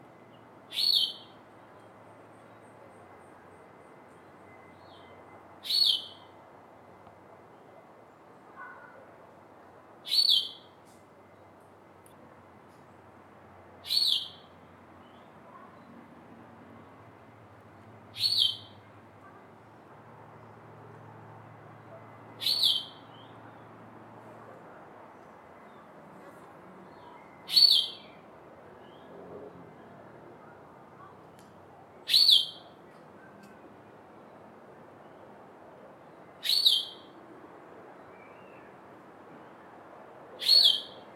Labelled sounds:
Sombre Greenbul (Andropadus importunus)
- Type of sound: call
- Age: adult
- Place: Cape Town, Cape Town, Western Cape, South Africa
- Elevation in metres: 140
- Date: 2022-01-23 09:30
- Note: Bird heard calling the single note call from high up in a tree canopy in the early morning on a very hot summer's day